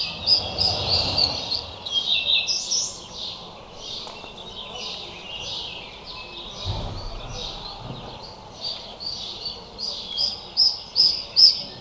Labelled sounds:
Common Swift (Apus apus)
- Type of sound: flight call